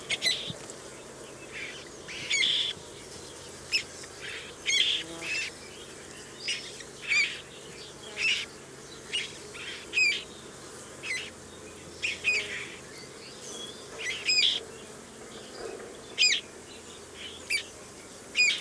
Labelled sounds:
Common Moorhen (Gallinula chloropus)
- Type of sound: call
- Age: nestling
- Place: Saint-Lucien, Eure-et-Loir, Centre-Val de Loire, France
- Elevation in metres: 140
- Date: 2020-06-24 21:00